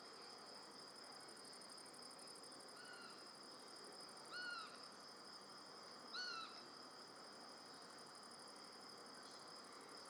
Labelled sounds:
Little Owl (Athene noctua)
- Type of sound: flight call, nocturnal flight call
- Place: Baix Camp (near Riudecols), Tarragona, Catalunya, Spain
- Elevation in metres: 320
- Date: 2020-07-19 00:30